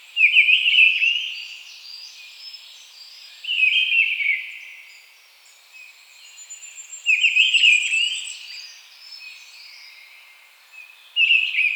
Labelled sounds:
Mistle Thrush (Turdus viscivorus)
- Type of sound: song